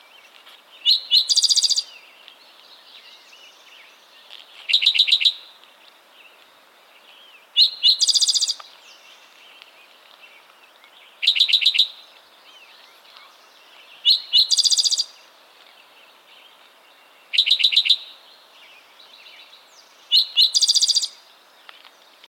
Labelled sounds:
Spotted Towhee (Pipilo maculatus)
- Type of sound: song
- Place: Spring Brook Trail, El Dorado Spgs, Boulder County, Colorado, United States
- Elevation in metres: 1800
- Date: 2017-06-18 05:07
- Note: A Spotted Towhee going off along the Fowler Trail. This is the same individual as in XC376226 and XC376227